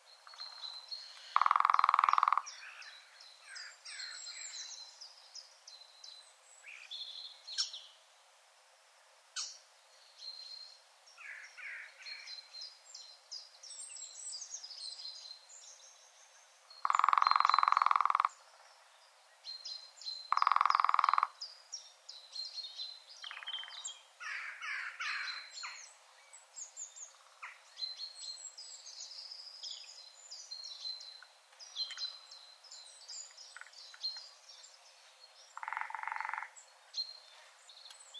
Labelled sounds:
Lesser Spotted Woodpecker (Dryobates minor)
- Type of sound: drumming